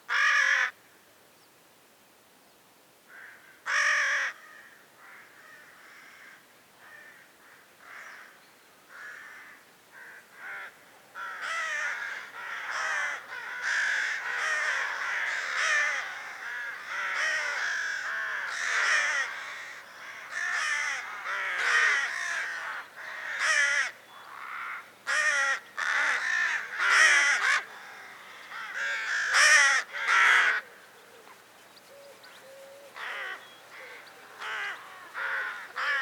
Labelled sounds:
Rook (Corvus frugilegus)